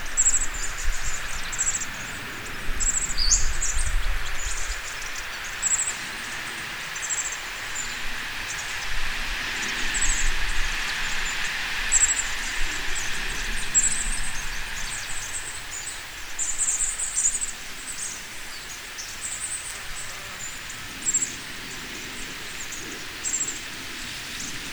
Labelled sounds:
American Bushtit (Psaltriparus minimus)
- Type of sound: call